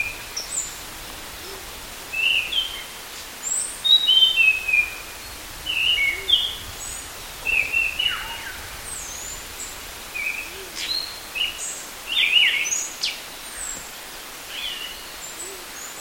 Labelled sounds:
Orange-sided Thrush (Geokichla peronii)
- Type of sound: song